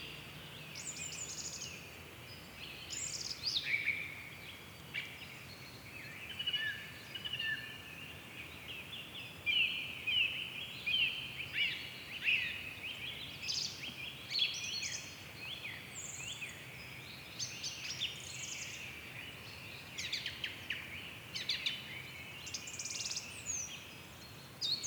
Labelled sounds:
Song Thrush (Turdus philomelos)
- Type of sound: song